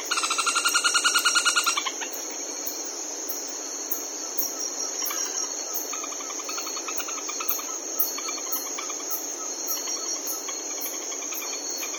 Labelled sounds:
Sepia-capped Flycatcher (Leptopogon amaurocephalus)